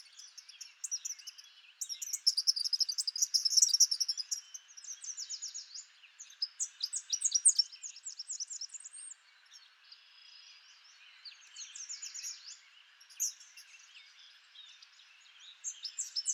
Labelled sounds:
Tennessee Warbler (Leiothlypis peregrina)
- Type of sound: song